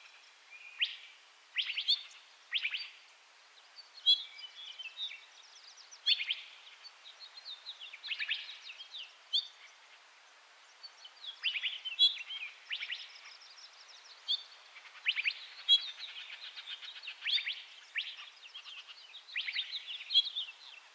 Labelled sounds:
Hooded Oriole (Icterus cucullatus)
- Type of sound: call